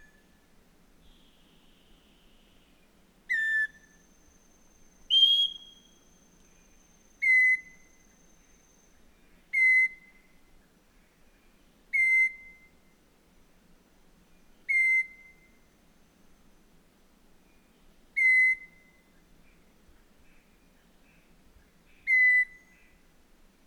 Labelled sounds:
Southern Nightingale-Wren (Microcerculus marginatus)
- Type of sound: song